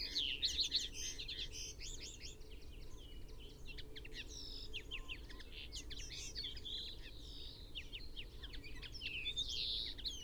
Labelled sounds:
Common Linnet (Linaria cannabina)